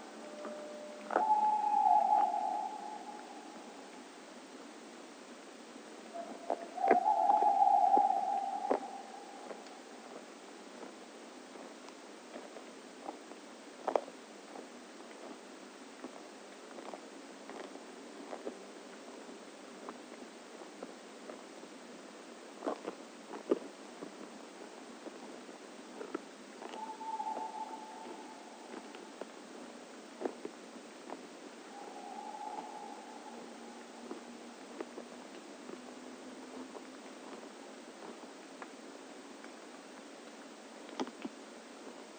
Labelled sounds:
Tawny Owl (Strix aluco)
- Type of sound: call